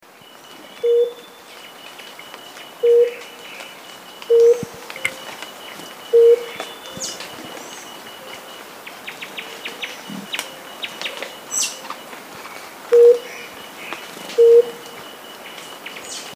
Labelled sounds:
Blue Ground Dove (Claravis pretiosa)
- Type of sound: song
- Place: Rio de Pedras, Itabirito, Minas Gerais, Brazil
- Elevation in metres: 800
- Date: 2012-04-19 06:50
- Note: Semideciduous forest. Seeding bamboo nearby